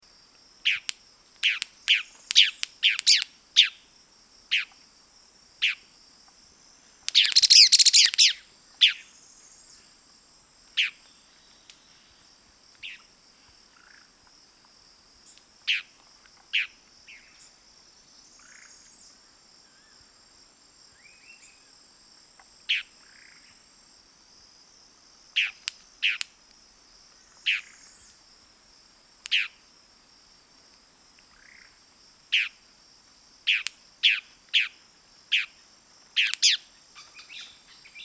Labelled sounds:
Three-striped Flycatcher (Conopias trivirgatus)
- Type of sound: call, song, bill snaps
- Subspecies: trivirgatus
- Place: Cananéia, São Paulo, Brazil
- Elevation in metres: 10
- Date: 2013-07-10 16:09